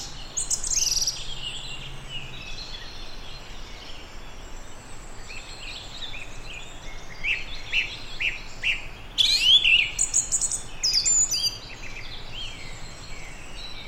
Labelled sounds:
Song Thrush (Turdus philomelos)
- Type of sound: song